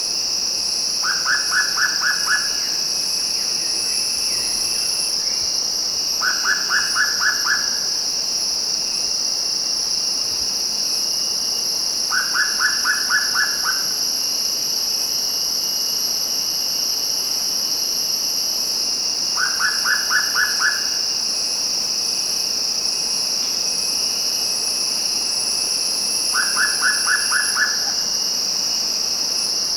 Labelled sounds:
Azure-breasted Pitta (Pitta steerii)
- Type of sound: song
- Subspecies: coelestis
- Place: Rajah Sikatuna NP, Bohol, Philippines
- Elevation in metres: 380
- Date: 2014-03-17 16:30